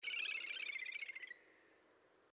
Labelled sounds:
Little Grebe (Tachybaptus ruficollis)
- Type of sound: song
- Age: adult
- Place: Luojing Water Conservation Forest, Shanghai, China
- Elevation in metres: 0
- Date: 2018-03-24 08:00